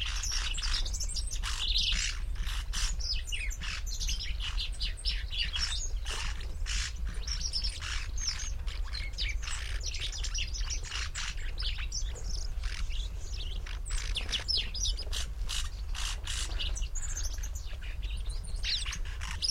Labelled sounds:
Lark Sparrow (Chondestes grammacus)
- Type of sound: song